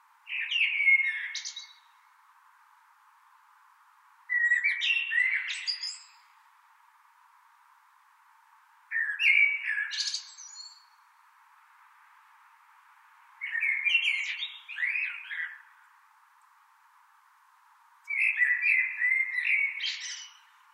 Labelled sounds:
Common Blackbird (Turdus merula)
- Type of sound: song